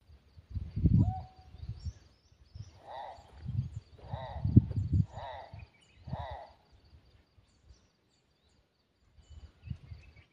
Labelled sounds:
Schalow's Turaco (Tauraco schalowi)
- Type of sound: song
- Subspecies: schalowi
- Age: adult
- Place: Endoro cave trail, Karatu, NCA, Tanzania
- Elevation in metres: 1600
- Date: 2022-12-13 8:25
- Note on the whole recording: bird vocallising naturally after playback